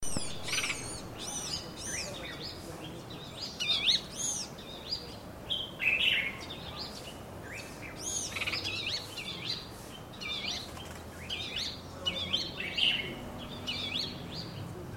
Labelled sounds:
Bronzy Sunbird (Nectarinia kilimensis)
- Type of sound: song
- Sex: female, male
- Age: juvenile
- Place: Nairobi, Nairobi, Kenya
- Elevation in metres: 1700
- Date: 2015-05-30 18:00
- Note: Nesting in nest calling in response to nearby and male and female parents